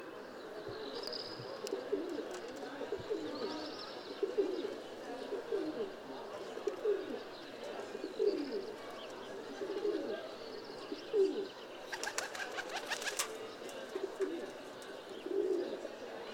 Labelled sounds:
Rock Dove (Columba livia)
- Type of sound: song
- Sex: male
- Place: Plélan-le-Grand, Ille-et-Vilaine, Bretagne, France
- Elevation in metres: 140
- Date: 2022-04-24 12:30